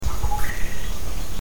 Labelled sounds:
Indian Scimitar Babbler (Pomatorhinus horsfieldii)
- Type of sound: call
- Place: Munnar, Kerala, India
- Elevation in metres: 1500
- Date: 2010-01-15